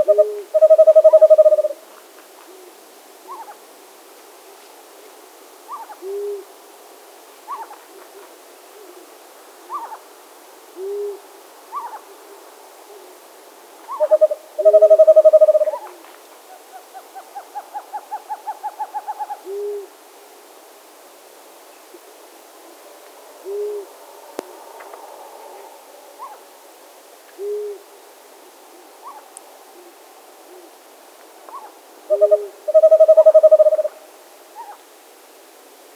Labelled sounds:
Western Screech Owl (Megascops kennicottii)
- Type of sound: song